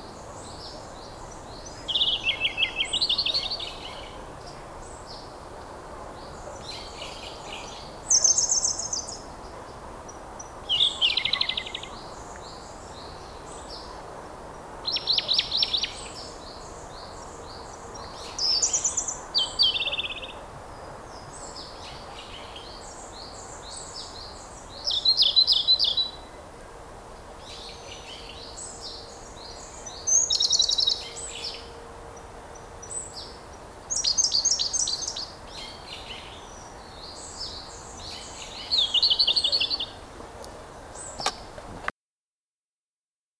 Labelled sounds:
Siberian Blue Robin (Larvivora cyane)
- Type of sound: song